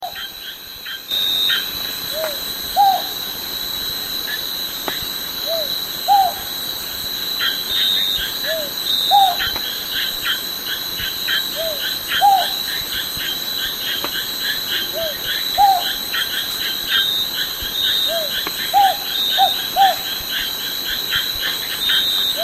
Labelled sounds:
Luzon Hawk-Owl (Ninox philippensis)
- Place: Hamut, Baliuag, Sierra Madre Mountains, Luzon, Philippines
- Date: 2009-05-15 20:30